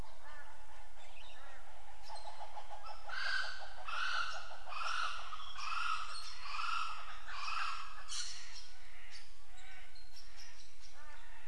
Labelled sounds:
Blue-winged Kookaburra (Dacelo leachii)
- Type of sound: duet, song
- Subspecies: leachii
- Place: K11, Kakadu, West Arnhem Shire, Northern Territory, Australia
- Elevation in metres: 40
- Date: 2018-05-04 06:50